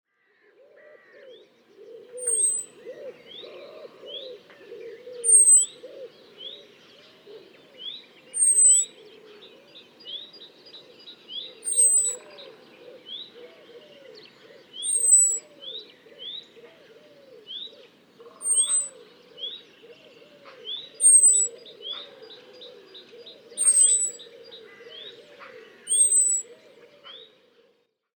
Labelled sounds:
Common Blackbird (Turdus merula)
- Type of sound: alarm call
- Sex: male
- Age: adult
- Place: Chassey, Côte-d'Or, Bourgogne-Franche-Comté, France
- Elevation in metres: 311
- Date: 2020-04-18 13:50